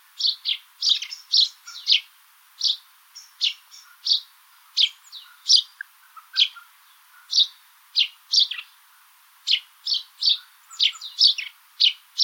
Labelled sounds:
Eurasian Tree Sparrow (Passer montanus)
- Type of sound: song